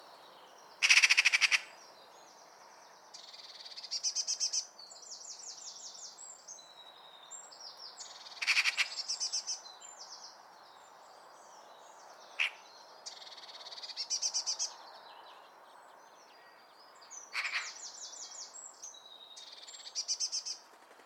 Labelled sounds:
Eurasian Magpie (Pica pica)
- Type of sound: call
- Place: Basildon District (near Billericay), Essex, England, United Kingdom
- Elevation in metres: 70
- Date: 2019-02-22 07:00
- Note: Recorded in a large hedge in a country park. Many thanks to Louis A. Hansen for confirmation of the background species